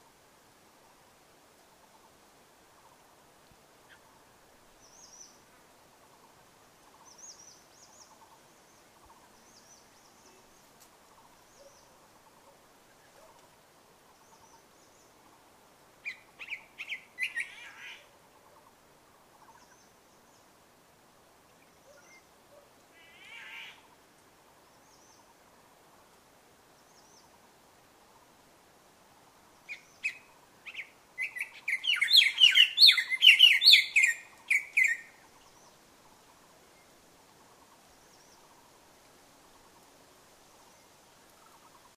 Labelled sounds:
Bronzed Drongo (Dicrurus aeneus)
- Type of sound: song